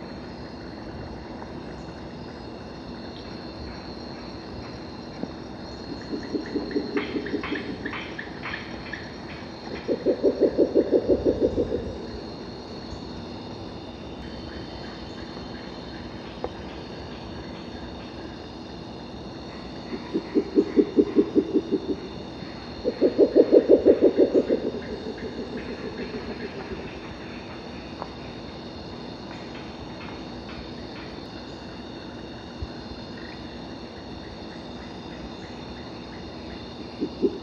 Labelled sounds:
Spectacled Owl (Pulsatrix perspicillata)
- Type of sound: song